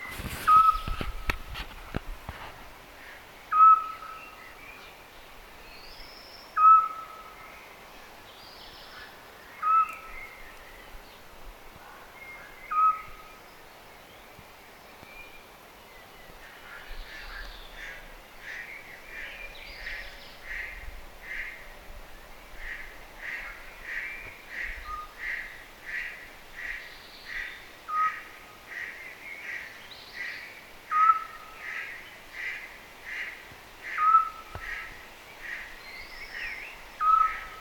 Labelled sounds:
Eurasian Scops Owl (Otus scops)
- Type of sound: song
- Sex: male
- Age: adult
- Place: Saint-Marcel, Saône-et-Loire, Bourgogne-Franche-Comté, France
- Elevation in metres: 180
- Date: 2020-04-21 06:00